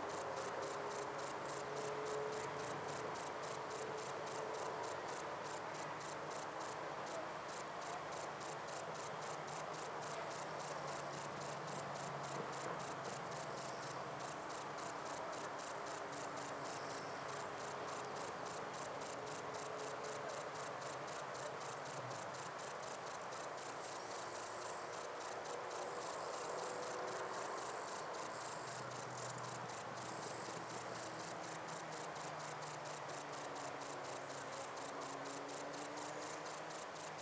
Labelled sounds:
Grey Bush-Cricket (Platycleis albopunctata)
- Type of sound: calling song